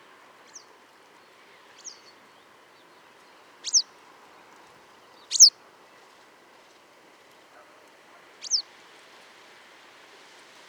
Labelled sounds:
Western Yellow Wagtail (Motacilla flava)
- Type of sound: call, flight call
- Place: Rogliano, Haute-Corse, Corse, France
- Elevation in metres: 0
- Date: 2019-04-06 07:00